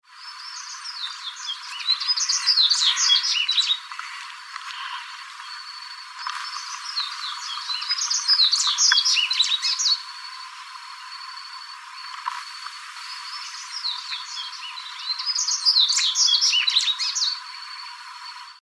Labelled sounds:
Double-collared Seedeater (Sporophila caerulescens)
- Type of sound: call, duet
- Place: Samaipata, Florida, Santa Cruz Department, Bolivia
- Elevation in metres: 1900
- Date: 2020-02-10 09:30